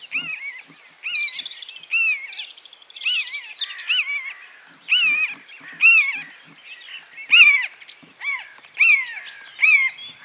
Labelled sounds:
Common Buzzard (Buteo buteo)
- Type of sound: alarm call, call
- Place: Grande-Rivière Château, Jura, Bourgogne-Franche-Comté, France
- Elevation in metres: 1100
- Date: 2021-04-10 07:00